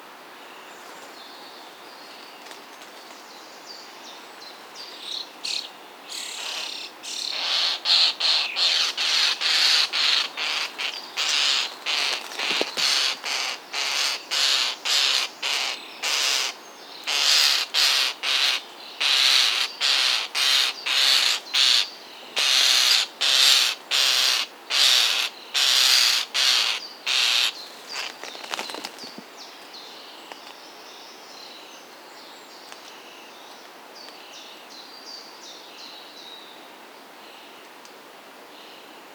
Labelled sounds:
Common Starling (Sturnus vulgaris)
- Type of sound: alarm call, begging call, hatchling or nestling
- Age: adult, nestling
- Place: Gemeinde Schlins (near Schlins), Feldkirch, Vorarlberg, Austria
- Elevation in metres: 550
- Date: 2021-06-25 09:00